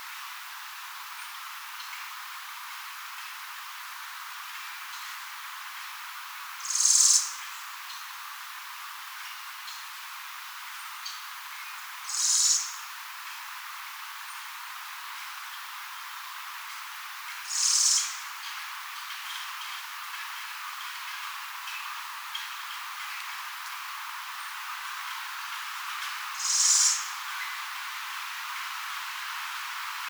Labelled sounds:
Crescent-chested Warbler (Oreothlypis superciliosa)
- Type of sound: song